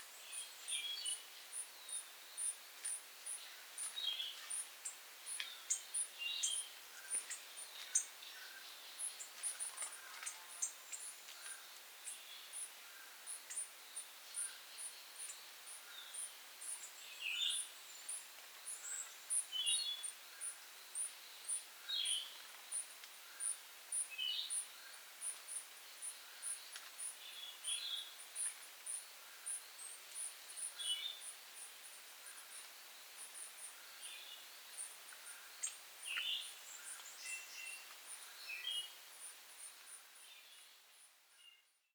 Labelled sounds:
Ochre-breasted Brushfinch (Atlapetes semirufus)